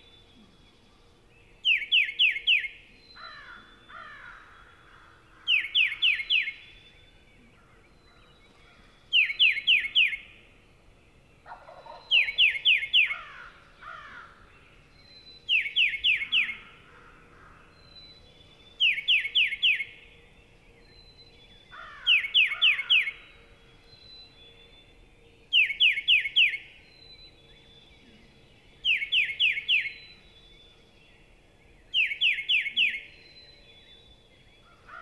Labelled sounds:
Tufted Titmouse (Baeolophus bicolor)